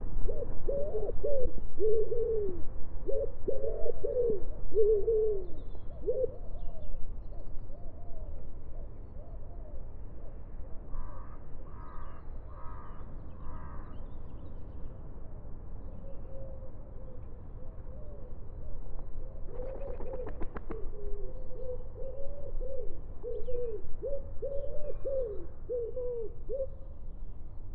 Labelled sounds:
Common Wood Pigeon (Columba palumbus)
- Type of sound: song
- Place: F44 - LA-CHAPELLE-SUR-ERDRE, center, France
- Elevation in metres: 30
- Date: 2024-01-01 09:22